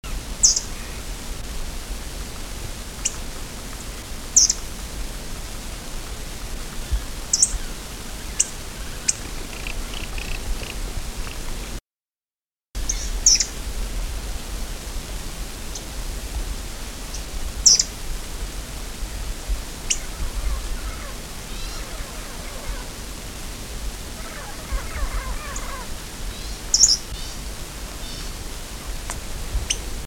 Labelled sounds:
Cinereous Tyrant (Knipolegus striaticeps)
- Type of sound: call
- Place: Formosa National Reserve, Formosa, Argentina
- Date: 1997-06-17
- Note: A foraging male